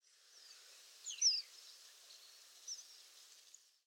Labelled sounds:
Red Avadavat (Amandava amandava)
- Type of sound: call
- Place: Vegas del Alagón (near Galisteo), Cáceres, Extremadura, Spain
- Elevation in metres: 300
- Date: 2021-11-19 17:00